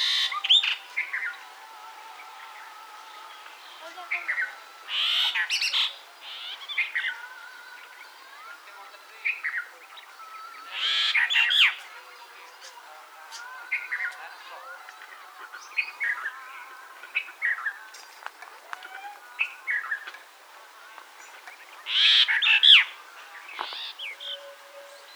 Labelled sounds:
Brahminy Starling (Sturnia pagodarum)
- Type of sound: song